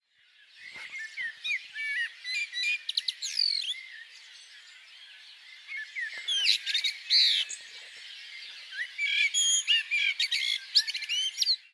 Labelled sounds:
Common Blackbird (Turdus merula)
- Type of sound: song
- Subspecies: azorensis
- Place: Açores, Portugal
- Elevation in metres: 120
- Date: 2018-06-16 08:00